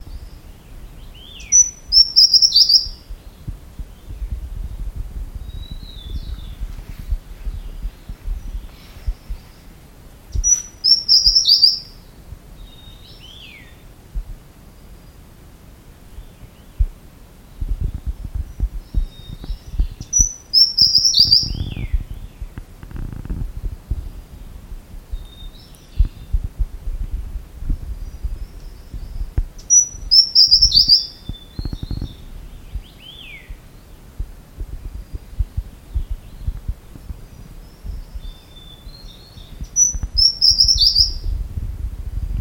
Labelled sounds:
Taiwan Cupwing (Pnoepyga formosana)
- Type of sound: song
- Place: 太平山山毛櫸步道, Taiwan
- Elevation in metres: 1900
- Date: 2023-05-28 07:47